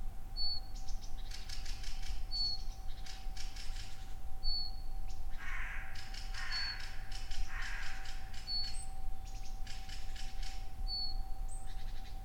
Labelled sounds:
Common Chiffchaff (Phylloscopus collybita)
- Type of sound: call